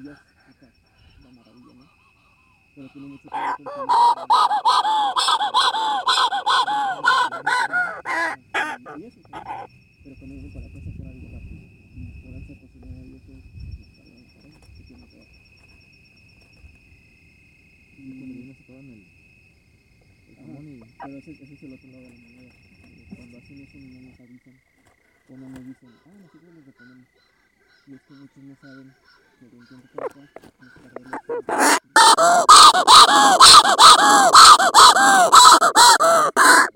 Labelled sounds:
Townsend's Shearwater (Puffinus auricularis)
- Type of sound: call